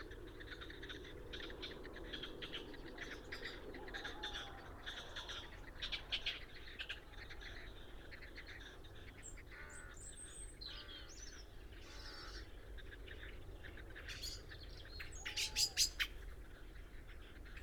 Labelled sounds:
Red-legged Partridge (Alectoris rufa)